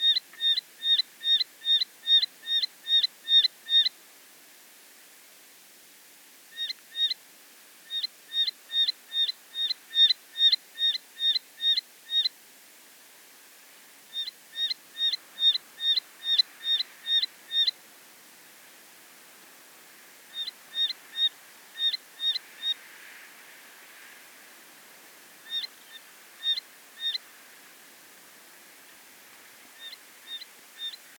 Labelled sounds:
Karoo Eremomela (Eremomela gregalis)
- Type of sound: call